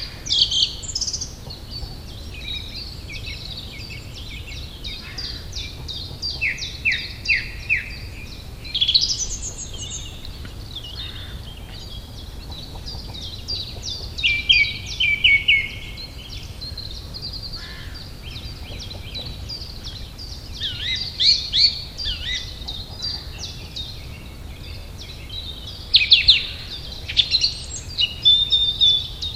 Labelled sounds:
Song Thrush (Turdus philomelos)
- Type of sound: song